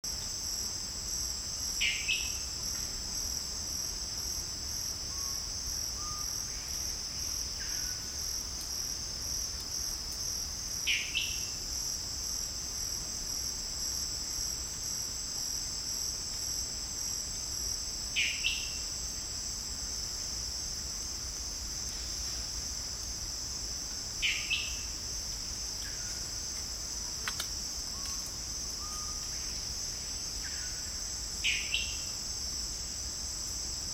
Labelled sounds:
Dwarf Tyrant-Manakin (Tyranneutes stolzmanni)
- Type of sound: song
- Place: Centro de Investigación y Conservación de Río Los Amigos (CICRA), Peru
- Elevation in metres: 260
- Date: 2018-07-28 08:30